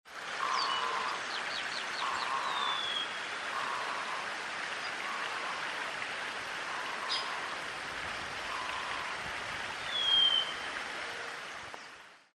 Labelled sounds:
Great Egret (Ardea alba)
- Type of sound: call
- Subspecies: egretta
- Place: Carretera Limón - La Victoria, Macará, Loja, Ecuador
- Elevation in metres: 950
- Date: 2011-11-19 12:30